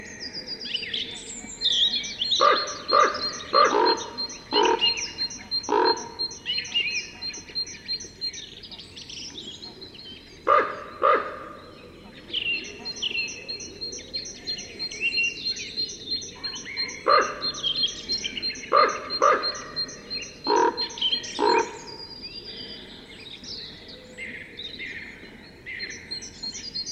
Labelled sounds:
Northern Raven (Corvus corax)
- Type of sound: alarm call, call, song
- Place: Häcklebergsviken, Trögden, Uppsala län, Sweden
- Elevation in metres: 0
- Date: 2019-04-19 05:00